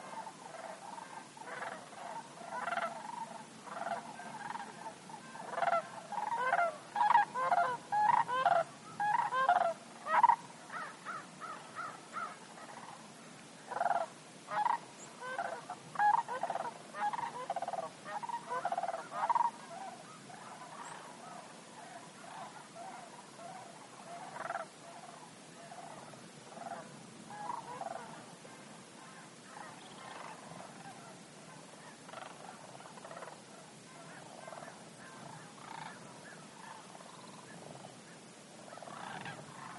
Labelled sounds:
Sandhill Crane (Antigone canadensis)
- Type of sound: call